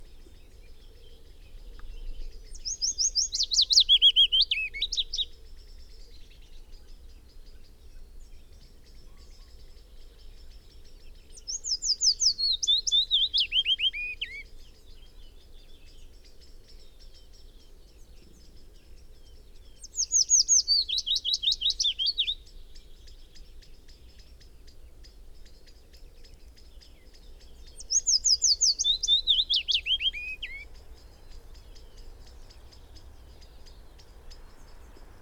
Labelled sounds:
Willow Warbler (Phylloscopus trochilus)
- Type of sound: song
- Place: Ryedale District (near East Lutton), North Yorkshire, England, United Kingdom
- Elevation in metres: 90
- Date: 2011-05-21 06:18